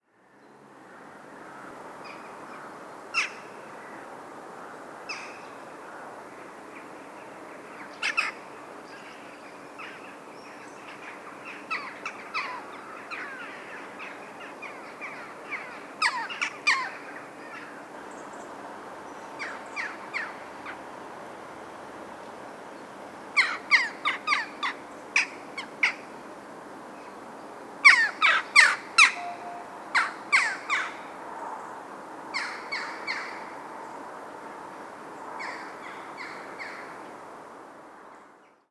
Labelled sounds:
Western Jackdaw (Coloeus monedula)
- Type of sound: flight call
- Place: Tartu, Tartu City, Tartu maakond, Estonia
- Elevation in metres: 60
- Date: 2022-08-05 05:30
- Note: Various calls. hpf